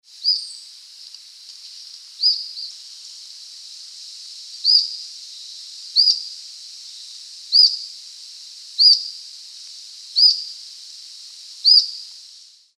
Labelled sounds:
Grey Elaenia (Myiopagis caniceps)
- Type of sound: song
- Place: Cruce Caballero, Misiones, Argentina